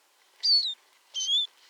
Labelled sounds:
Eurasian Siskin (Spinus spinus)
- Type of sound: flight call
- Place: Forêt Domaniale des Trois Pignons (near Arbonne-la-Forêt), Seine-et-Marne, Île-de-France, France
- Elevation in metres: 70
- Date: 2019-02-23 08:00